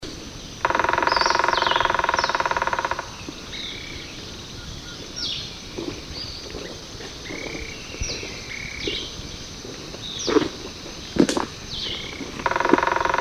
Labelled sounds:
Scarlet-backed Woodpecker (Veniliornis callonotus)
- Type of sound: call, drumming, duet
- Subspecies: callonotus
- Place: Manabí: Río Ayampe, Ecuador
- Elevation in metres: 50
- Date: 1991-12-31 8:40